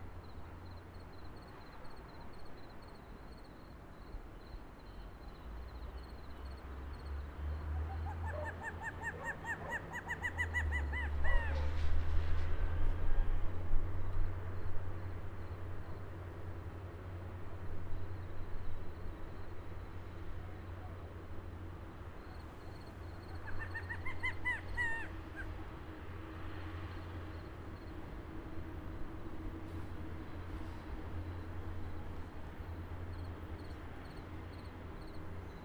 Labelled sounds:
Koepcke's Screech Owl (Megascops koepckeae)
- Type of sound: song